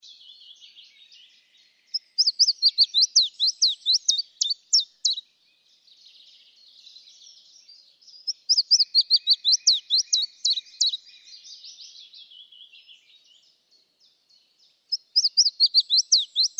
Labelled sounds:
Common Chiffchaff (Phylloscopus collybita)
- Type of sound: aberrant, song
- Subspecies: collybita
- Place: Great Britain (near Slaidburn), Lancashire, England, United Kingdom
- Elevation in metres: 280
- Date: 2020-04-23 08:30